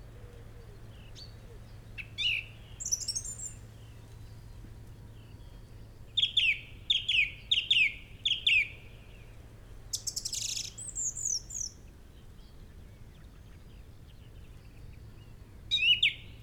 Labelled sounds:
Song Thrush (Turdus philomelos)
- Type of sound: song